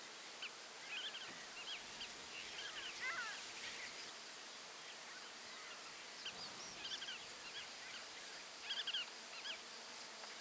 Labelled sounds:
Collared Pratincole (Glareola pratincola)
- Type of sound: call, flight call
- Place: Chassagne - Arles, Bouches-du-Rhône, Provence-Alpes-Côte d'Azur, France
- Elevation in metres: 0
- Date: 2023-05-14 12:30